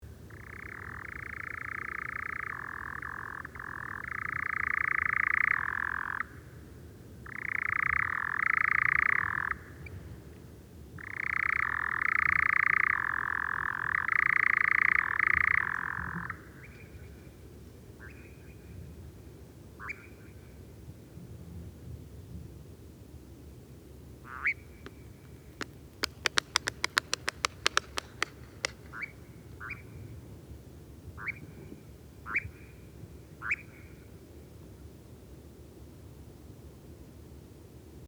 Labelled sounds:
European Nightjar (Caprimulgus europaeus)
- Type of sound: call, song
- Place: Bankje SC90 - Bench (near Schoorl), Bergen, Noord-Holland, Netherlands
- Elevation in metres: 10
- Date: 2020-07-20 22:45
- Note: short interrupted churrrs by male followed by contact call and wing flaps by presumed female. meadow/woodland near seaside // cloudy, hardly any wind